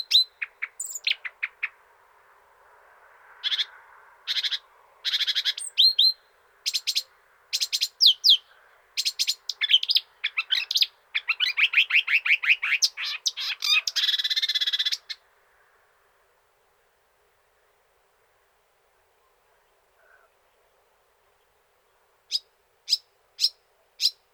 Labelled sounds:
Marsh Warbler (Acrocephalus palustris)
- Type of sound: song